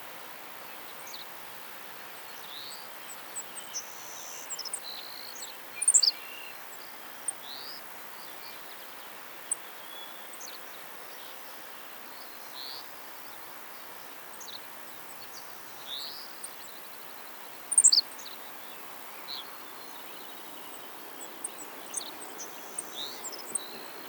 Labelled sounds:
Henslow's Sparrow (Centronyx henslowii)